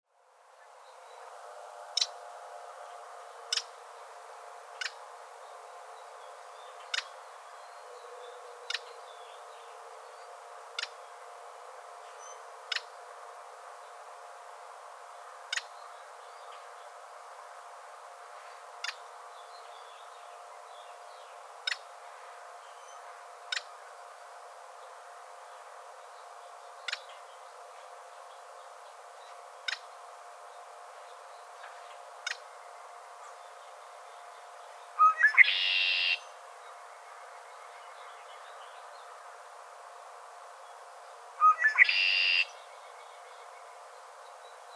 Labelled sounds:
Red-winged Blackbird (Agelaius phoeniceus)
- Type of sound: call, flight call, song
- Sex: male
- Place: Sillery, Communauté-Urbaine-de-Québec, Québec, Canada
- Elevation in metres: 50
- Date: 2014-04-04 07:58
- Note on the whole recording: One male in flight, then singing while perched at the top of a tree. Habitat: suburban